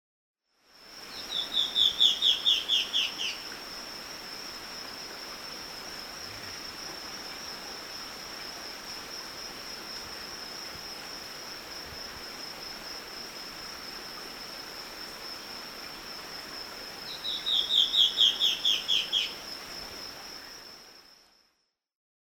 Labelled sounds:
Star-throated Antwren (Rhopias gularis)
- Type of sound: song
- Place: RPPN Serra Bonita, Camacan, Bahia., Brazil
- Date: 2008-05-25 9:50